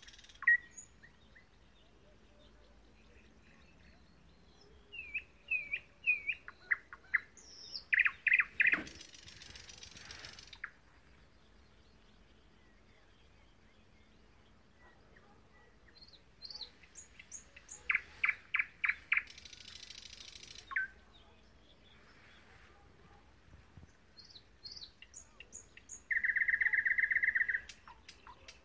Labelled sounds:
Thrush Nightingale (Luscinia luscinia)
- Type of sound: song